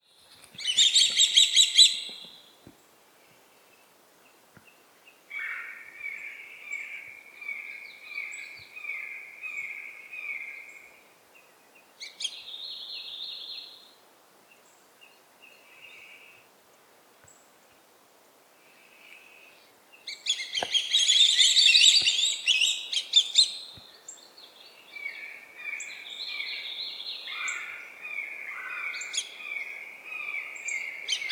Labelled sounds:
Swallow-tailed Kite (Elanoides forficatus)
- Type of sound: call
- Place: Mayo, Lafayette County, Florida, United States
- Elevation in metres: 20
- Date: 2020-03-05 09:30